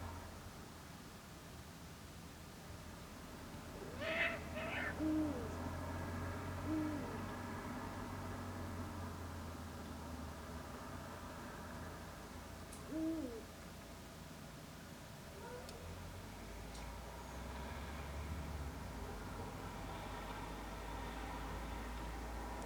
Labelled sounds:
Eurasian Eagle-Owl (Bubo bubo)